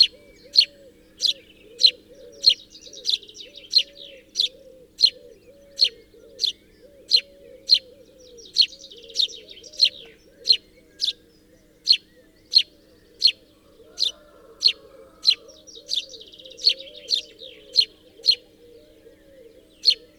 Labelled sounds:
House Sparrow (Passer domesticus)
- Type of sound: call